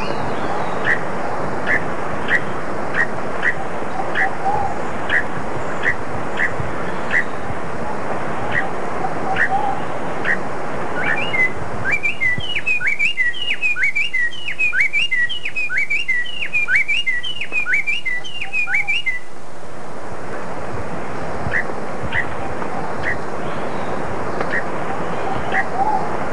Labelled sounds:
Stripe-breasted Wren (Cantorchilus thoracicus)